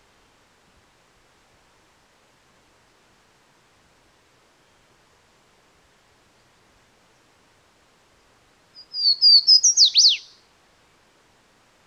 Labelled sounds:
Swainson's Warbler (Limnothlypis swainsonii)
- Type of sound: song